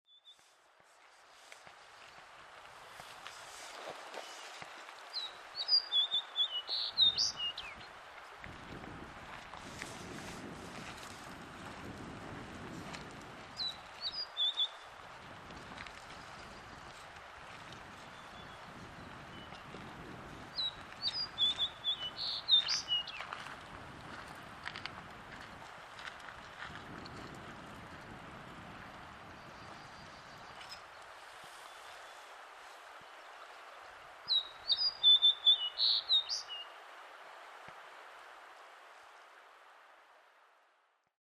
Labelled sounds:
Red Fox Sparrow (Passerella iliaca)
- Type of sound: song
- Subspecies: zaboria
- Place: Denali, Alaska, United States
- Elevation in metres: 800
- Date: 2008-06-08 10:00